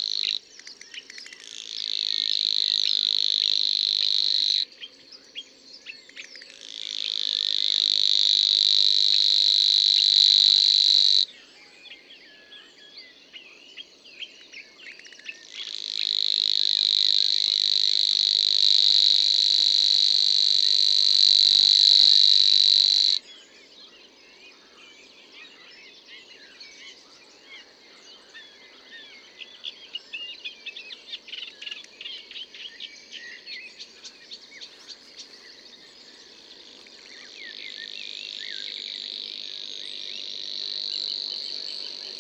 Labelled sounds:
Savi's Warbler (Locustella luscinioides)